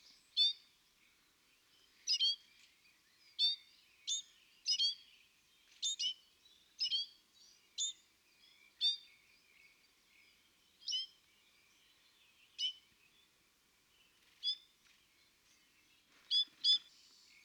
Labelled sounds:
Citril Finch (Carduelis citrinella)
- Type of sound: call, flight call
- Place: Parc naturel régional du Vercors (near Lans-en-Vercors), Isere, Auvergne-Rhône-Alpes, France
- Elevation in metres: 1700
- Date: 2022-05-26 07:00